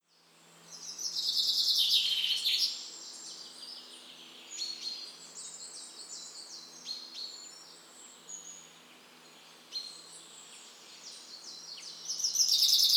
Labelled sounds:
Common Chaffinch (Fringilla coelebs)
- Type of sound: song
- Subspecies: coelebs
- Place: Saint-Martin-Lys, Aude, Occitanie, France
- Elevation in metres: 850
- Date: 2020-07-05 08:25